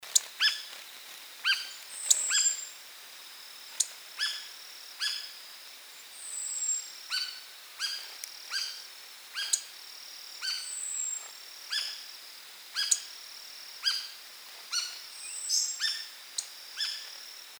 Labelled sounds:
Crimson-crowned Flowerpecker (Dicaeum nehrkorni)
- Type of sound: call
- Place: Wolo, Kolaka Regency, South East Sulawesi, Indonesia
- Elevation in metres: 2000
- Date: 2018-09-18 09:59